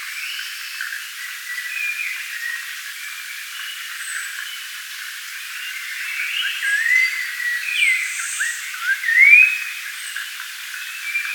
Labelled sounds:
Tanzanian Illadopsis (Illadopsis distans)
- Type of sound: song